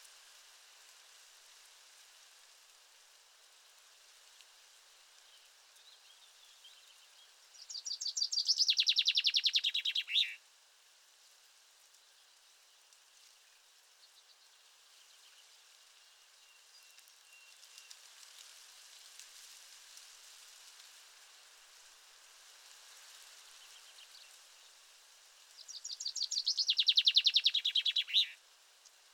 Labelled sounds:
Common Chaffinch (Fringilla coelebs)
- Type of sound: song